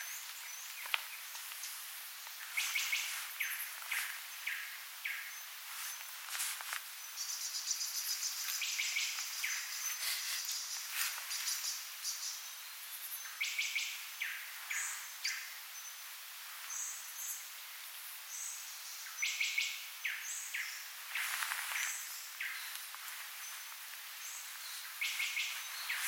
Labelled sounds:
Regent Whistler (Pachycephala schlegelii)
- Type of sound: song
- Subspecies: obscurior
- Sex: male
- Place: Western Highlands Province, Papua New Guinea
- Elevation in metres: 2700
- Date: 2019-09-12 06:30
- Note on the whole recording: Recording is about two minutes. But once this male gets into a groove, the song can last ten minutes or more